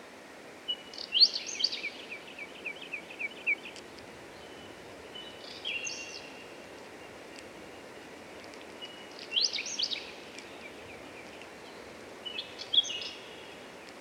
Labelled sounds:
Whinchat (Saxicola rubetra)
- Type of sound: song